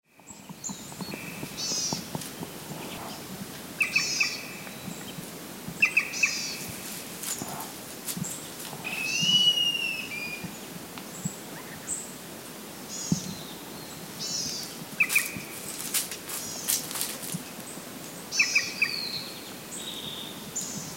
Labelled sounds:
White-browed Gnatcatcher (Polioptila bilineata)
- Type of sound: call
- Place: Reserva Natural La Ceiba (Zapotillo - Loja) Cabeza de Toro, Ecuador
- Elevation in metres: 460
- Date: 2014-09-04 07:30